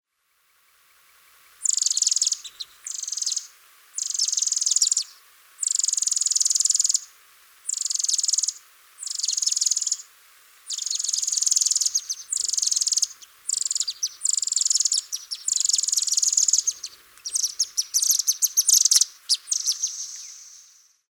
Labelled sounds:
Chestnut-winged Cinclodes (Cinclodes albidiventris)
- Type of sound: call
- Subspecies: albidiventris
- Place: Azuay: Cajas NP (high), Ecuador
- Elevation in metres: 3800